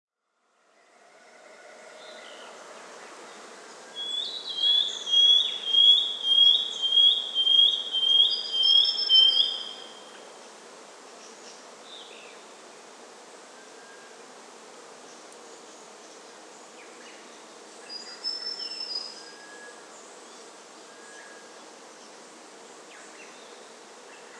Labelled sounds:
Shining Bronze Cuckoo (Chrysococcyx lucidus)
- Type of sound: call, song
- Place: Nietta, Central Coast Council, Tasmania, Australia
- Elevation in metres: 500
- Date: 2020-11-24 09:30